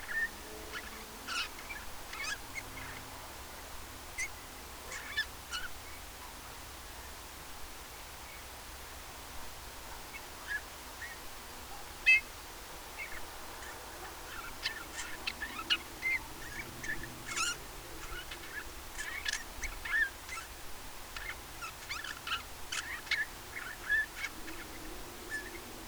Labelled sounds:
Eurasian Bullfinch (Pyrrhula pyrrhula)